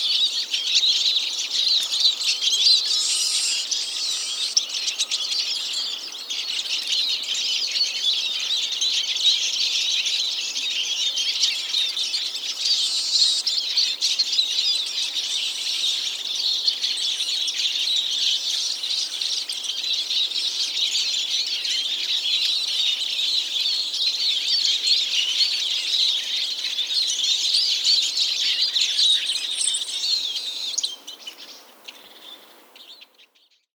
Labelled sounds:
Eurasian Siskin (Spinus spinus)
- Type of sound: song